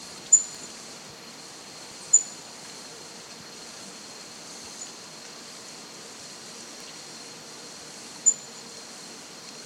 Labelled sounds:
Greater Flowerpiercer (Diglossa major)
- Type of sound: call
- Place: Upper escalera, Bolivar, Venezuela
- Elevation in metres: 1000
- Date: 2002-07-27 06:30
- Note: ID certainty 80%. (Archiv. tape 154 side A track 13 seq. A)